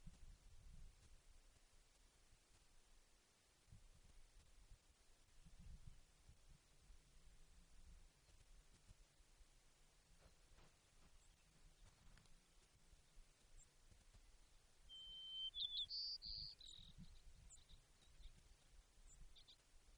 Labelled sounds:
White-crowned Sparrow (Zonotrichia leucophrys)
- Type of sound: song
- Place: Kurupa Lake, Alaska, United States
- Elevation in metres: 936
- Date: 2017-05-26